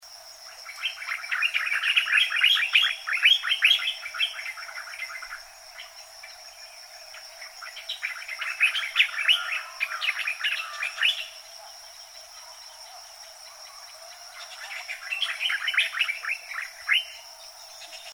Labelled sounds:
White-browed Bulbul (Pycnonotus luteolus)
- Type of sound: call
- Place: Kalapet, Villupuram, Tamil Nadu, India
- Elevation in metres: 30
- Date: 2014-03-21 17:30